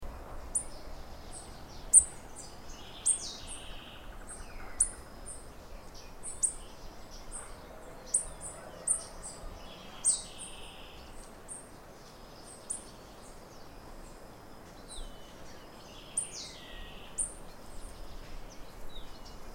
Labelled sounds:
Bananaquit (Coereba flaveola)
- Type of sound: call
- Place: Casa Upano, Macas, Morona-Santiago, Ecuador
- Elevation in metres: 980
- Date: 2012-07-06 08:15
- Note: Garden habitat